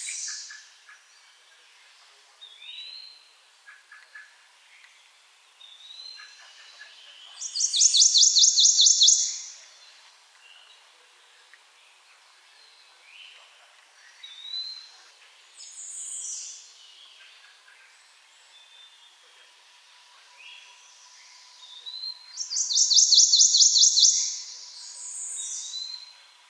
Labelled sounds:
Prothonotary Warbler (Protonotaria citrea)
- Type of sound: song